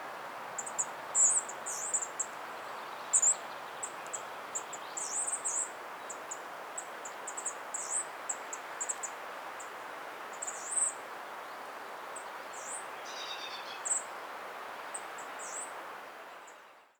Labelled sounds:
Madeira Firecrest (Regulus madeirensis)
- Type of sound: call